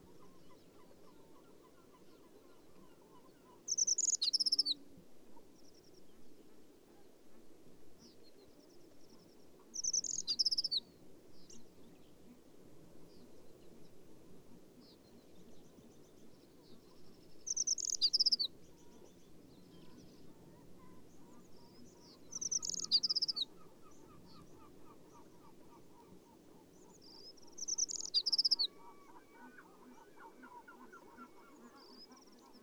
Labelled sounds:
Brown Accentor (Prunella fulvescens)
- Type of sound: song